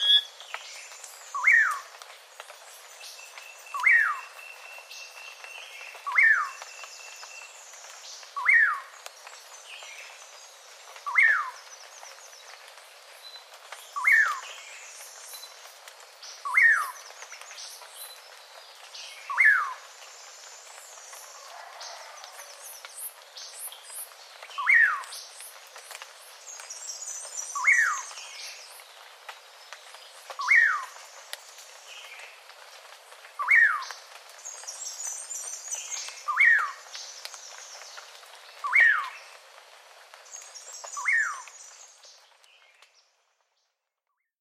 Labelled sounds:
Pauraque (Nyctidromus albicollis)
- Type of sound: song